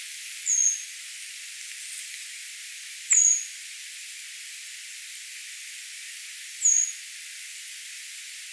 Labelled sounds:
Brown Creeper (Certhia americana)
- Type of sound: call
- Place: Ramsey Canyon Preserve, Cochise County, Arizona, United States
- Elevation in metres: 1700
- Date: 2020-01-26 11:30